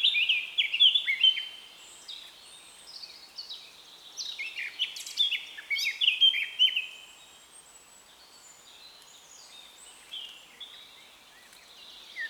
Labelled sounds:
Eurasian Blackcap (Sylvia atricapilla)
- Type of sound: song